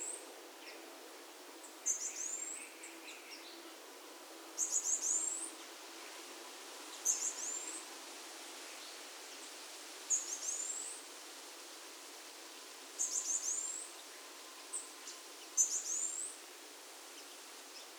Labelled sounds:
Brown Tanager (Orchesticus abeillei)
- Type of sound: call